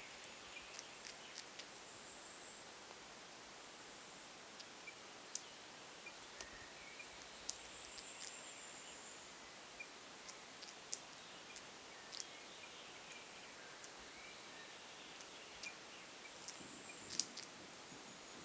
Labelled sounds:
Azores Bullfinch (Pyrrhula murina)
- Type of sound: call